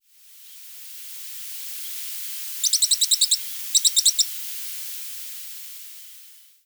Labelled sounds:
Plain-mantled Tit-Spinetail (Leptasthenura aegithaloides)
- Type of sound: call
- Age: adult
- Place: Desembocadura del rio Maipo, Chile
- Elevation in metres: 0
- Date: 2022-04-13 07:00